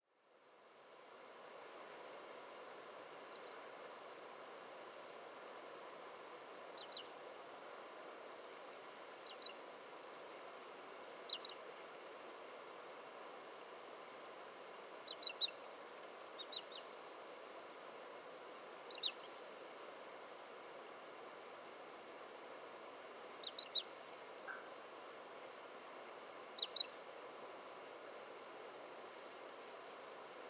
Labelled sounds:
Wood Sandpiper (Tringa glareola)
- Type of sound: nocturnal flight call
- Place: Landsort, Nynäshamn Municipality, Stockholms län, Sweden
- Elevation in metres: 10
- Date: 2022-08-09 22:30